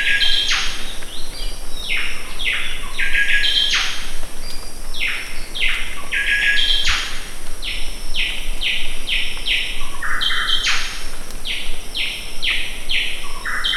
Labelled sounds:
Oriole Whistler (Pachycephala orioloides)
- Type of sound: song